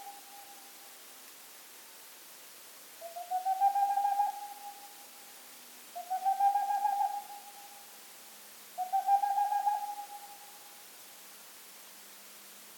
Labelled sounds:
Boreal Owl (Aegolius funereus)
- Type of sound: song